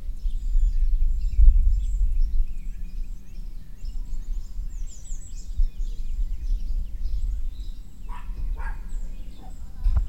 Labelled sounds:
American Redstart (Setophaga ruticilla)
- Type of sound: song